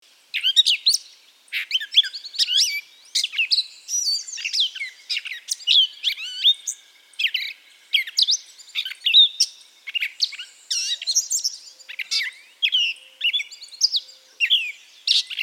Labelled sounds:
Grey Catbird (Dumetella carolinensis)
- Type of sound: song
- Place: Forestville/Mystery Cave State Park, Fillmore County, Minnesota, United States
- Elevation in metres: 380
- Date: 2015-05-10 06:30
- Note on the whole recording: Singing from a stand of small pine at the edge of an open area in campground